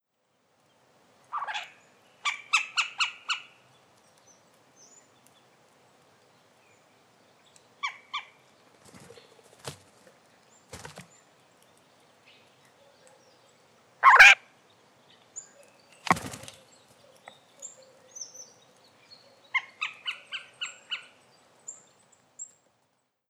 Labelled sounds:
Siberian Jay (Perisoreus infaustus)
- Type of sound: call, imitation, mimicry/imitation
- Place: Stor-Bränntjärnmyran, Vindeln Municipality, Västerbottens län, Sweden
- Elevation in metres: 220
- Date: 2021-10-12 10:00